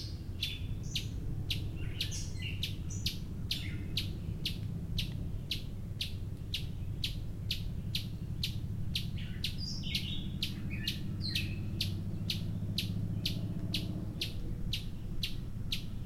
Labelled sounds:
Ovenbird (Seiurus aurocapilla)
- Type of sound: alarm call